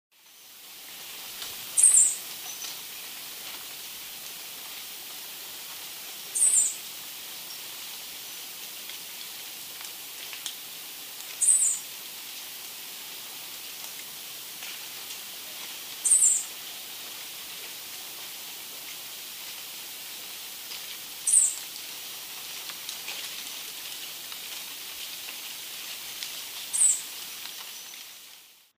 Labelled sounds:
Beryl-spangled Tanager (Tangara nigroviridis)
- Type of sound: call
- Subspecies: cyanescens
- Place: Esmeraldas: San Vicente Alto, Cordillera de Lachas, Cotacachi-Cayapas Ecological Reserve, Ecuador
- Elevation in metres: 1750